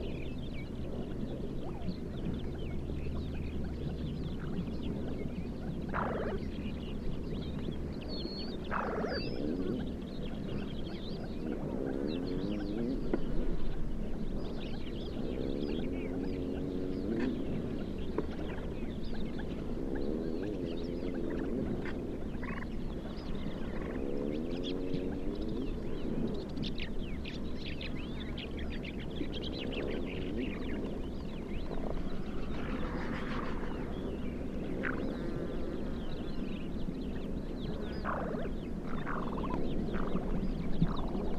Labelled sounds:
Black-bellied Sandgrouse (Pterocles orientalis)
- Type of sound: call